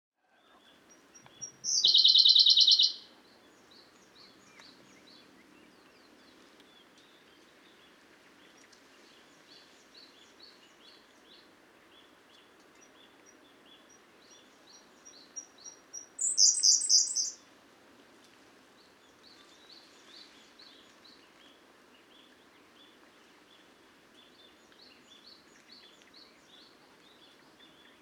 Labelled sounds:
Siberian Blue Robin (Larvivora cyane)
- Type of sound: song
- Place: Karuizawa forest, Nagano Prefecture, Japan
- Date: 2015-05-17 17:00